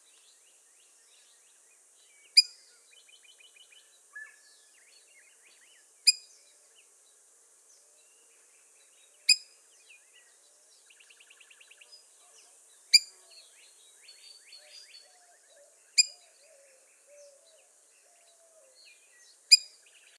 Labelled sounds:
Yellow Grosbeak (Pheucticus chrysopeplus)
- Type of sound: call